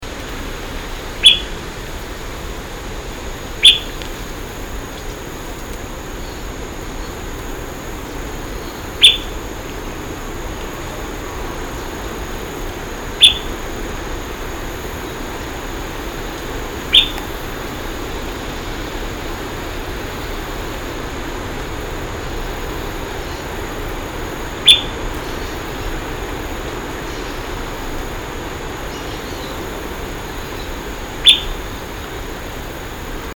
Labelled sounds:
Fawn-breasted Wren (Cantorchilus guarayanus)
- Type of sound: call
- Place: Guarayos, Departamento de Santa Cruz, Bolivia
- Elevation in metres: 260
- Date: 2017-04-01 08:30